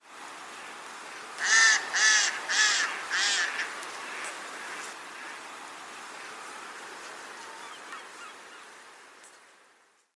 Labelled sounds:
Mallard (Anas platyrhynchos)
- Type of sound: call
- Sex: female
- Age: adult
- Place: Estuário do Âncora, Caminha, Viana do Castelo, Portugal
- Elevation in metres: 0
- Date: 2022-11-25 17:38